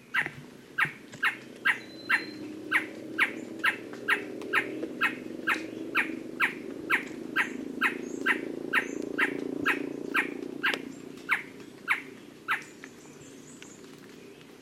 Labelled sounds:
Rufous-vented Tapaculo (Scytalopus femoralis)
- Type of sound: song